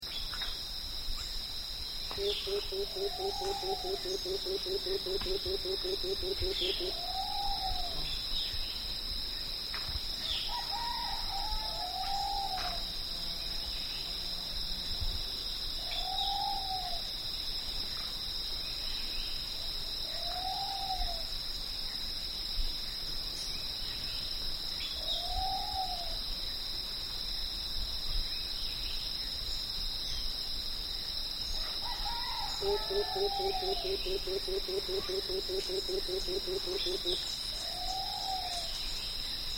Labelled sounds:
White-mantled Barbet (Capito hypoleucus)
- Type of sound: song
- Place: Otanche, Boyacá, Otanche, La Ye, Serranía de las Quinchas, Colombia
- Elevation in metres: 1450
- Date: 2006-01-07 8:30
- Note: cantos